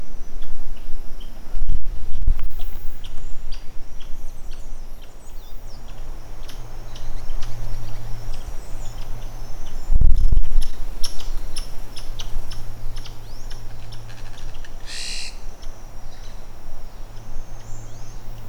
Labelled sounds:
Groove-billed Ani (Crotophaga sulcirostris)
- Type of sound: song
- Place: Santa Fé, Provincia de Veraguas, Panama
- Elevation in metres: 600
- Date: 2019-02-21 18:10